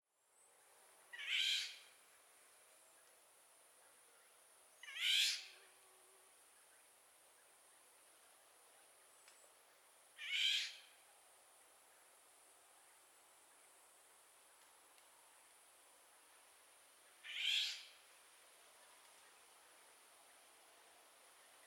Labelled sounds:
Eurasian Golden Oriole (Oriolus oriolus)
- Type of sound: begging call
- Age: juvenile
- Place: Poleski NP, Gmina Urszulin, Włodawa County, Lublin Voivodeship, Poland
- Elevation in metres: 170
- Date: 2023-07-18 19:30
- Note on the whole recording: bog edge, young deciduous forest, at least 2 youngs